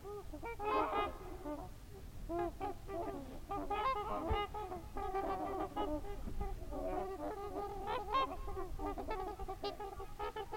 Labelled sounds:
Trumpeter Swan (Cygnus buccinator)
- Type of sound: call